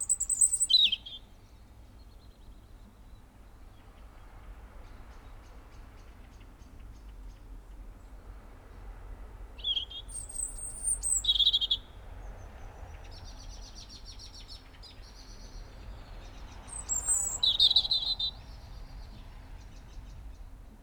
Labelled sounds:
European Robin (Erithacus rubecula)
- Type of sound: song